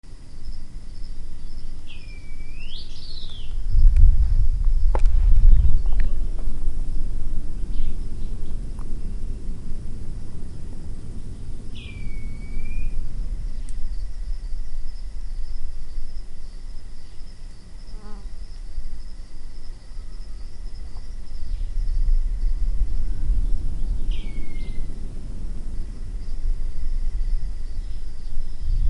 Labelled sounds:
Flammulated Flycatcher (Ramphotrigon flammulatum)
- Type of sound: song
- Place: El Sumidero, Tuxtla Gutierrez, Chiapas, Mexico
- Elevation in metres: 1250
- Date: 2007-06-19 11:30